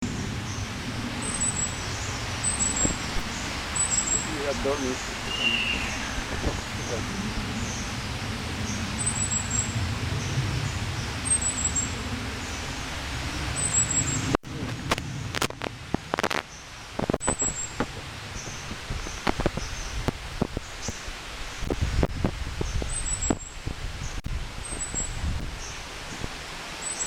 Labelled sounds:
Sulphur-billed Nuthatch (Sitta oenochlamys)
- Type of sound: call
- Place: Tanay, Rizal, Calabarzon, Philippines
- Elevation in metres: 480
- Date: 2017-10-29 10:31